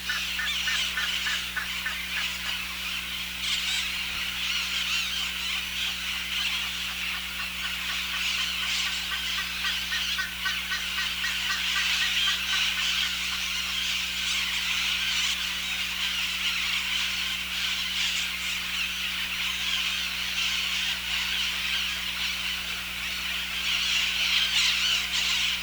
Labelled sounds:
Blue-crowned Parakeet (Thectocercus acuticaudatus)
- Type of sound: flight call